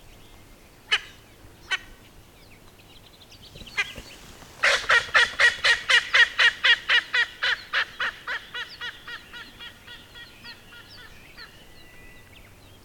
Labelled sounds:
Erckel's Spurfowl (Pternistis erckelii)
- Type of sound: alarm call
- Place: Palila mangagement area, W slope Mauna Kea, Hawai'i (Big Island), Hawaii, United States
- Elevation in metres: 2000
- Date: 2015-06-10 06:30
- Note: Flushed from ground and briefly roosted in tree before flying off